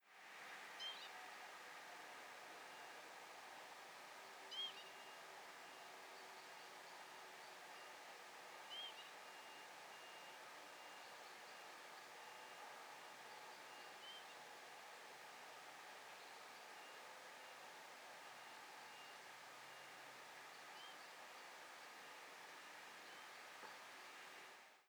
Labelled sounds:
Northern Lapwing (Vanellus vanellus)
- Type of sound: flight call
- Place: Monument A Georges Brugmann (near Jette), Bruxelles, Belgium
- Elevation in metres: 40
- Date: 2018-10-05 05:32